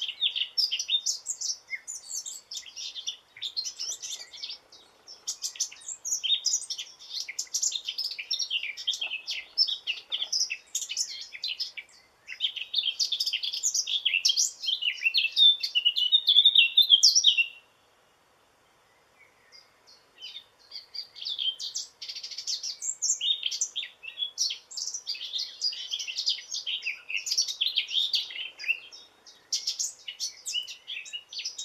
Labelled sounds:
Eurasian Blackcap (Sylvia atricapilla)
- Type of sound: song